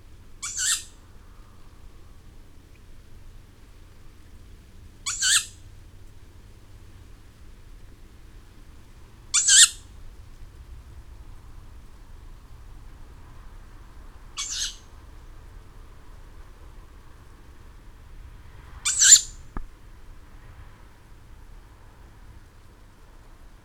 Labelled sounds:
Tawny Owl (Strix aluco)
- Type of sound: call